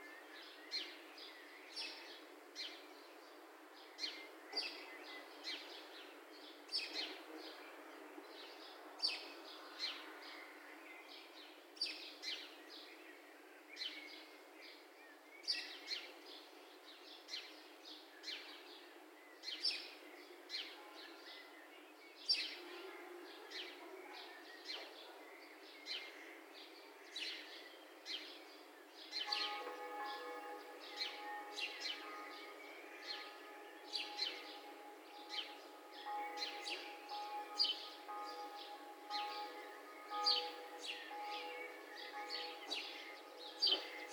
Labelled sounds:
House Sparrow (Passer domesticus)